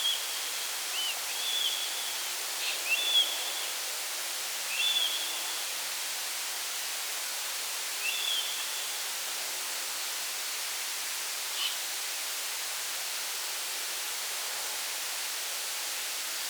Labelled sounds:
Eurasian Stone-curlew (Burhinus oedicnemus)